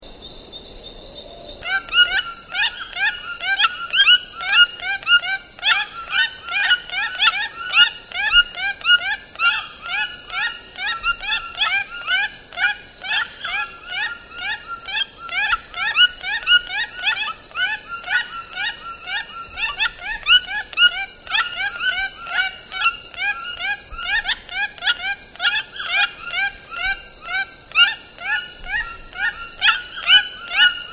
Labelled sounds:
White-throated Toucan (Ramphastos tucanus)
- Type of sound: song
- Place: Serranía Pilón, Pilón Lajas Biosphere Reserve, Beni, Bolivia
- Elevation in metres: 350
- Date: 1996-11-18 7:22
- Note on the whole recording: At 600 m. LNS #87890